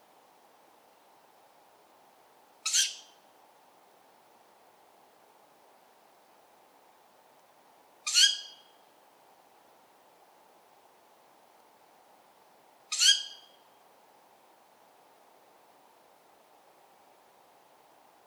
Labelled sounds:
Ural Owl (Strix uralensis)
- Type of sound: begging call